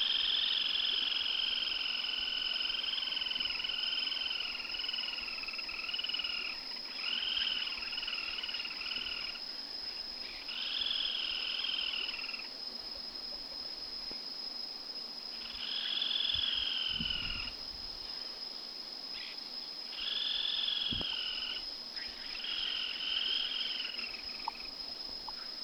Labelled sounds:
Rufous-sided Crake (Laterallus melanophaius)